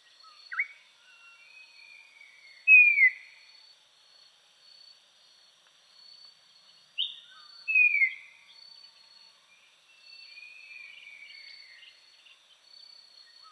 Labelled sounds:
Horsfield's Babbler (Malacocincla sepiaria)
- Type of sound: song